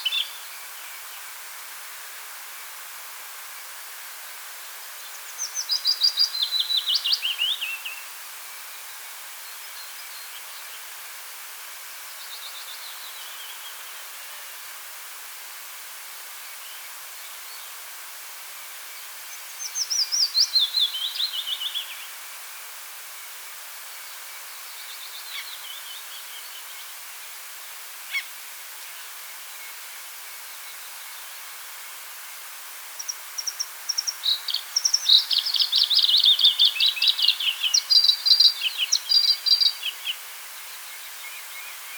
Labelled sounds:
Bluethroat (Luscinia svecica)
- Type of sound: song